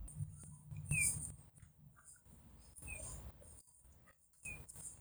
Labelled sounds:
Eurasian Bullfinch (Pyrrhula pyrrhula)
- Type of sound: call
- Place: Aftonvägen, Tullinge, Stockholm, Sweden
- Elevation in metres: 50
- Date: 2023-08-22 07:00